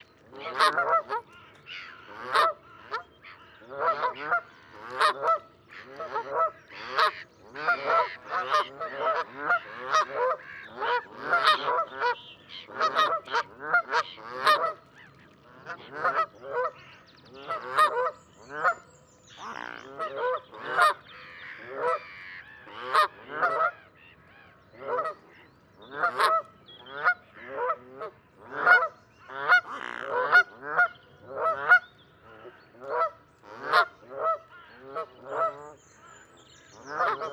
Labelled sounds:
Canada Goose (Branta canadensis)
- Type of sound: call
- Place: Capheaton, Northumberland, England, United Kingdom
- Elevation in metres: 190
- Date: 2019-02-24 08:30
- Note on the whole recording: flock c.50 on water